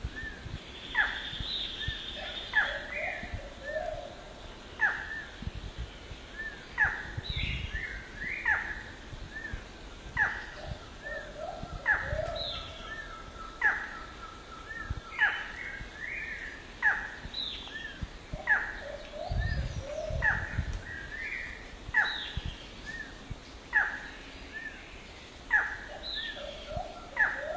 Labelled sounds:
Barred Forest Falcon (Micrastur ruficollis)
- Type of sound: call